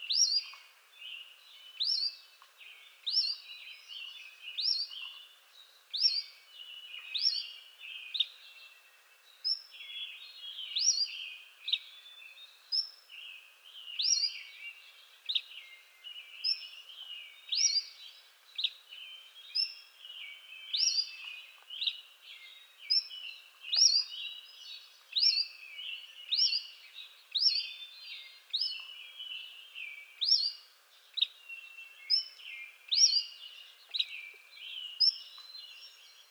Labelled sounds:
Cordilleran Flycatcher (Empidonax occidentalis)
- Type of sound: dawn song